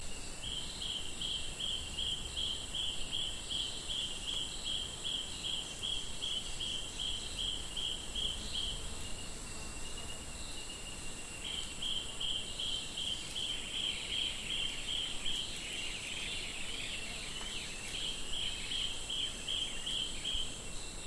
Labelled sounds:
Sharpe's Apalis (Apalis sharpii)
- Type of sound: song
- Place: Parc National de la Forêt de Taï, Ivory Coast
- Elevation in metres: 130
- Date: 2015-03-05 15:00